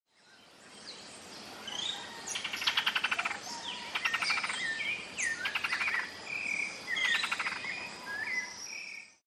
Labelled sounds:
Slaty Spinetail (Synallaxis brachyura)
- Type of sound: song
- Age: adult
- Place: Balsas, Balsas, El Oro, Ecuador
- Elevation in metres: 950
- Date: 2020-02-15 08:30